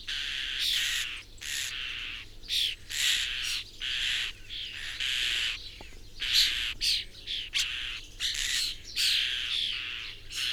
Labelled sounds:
Common Starling (Sturnus vulgaris)
- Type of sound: call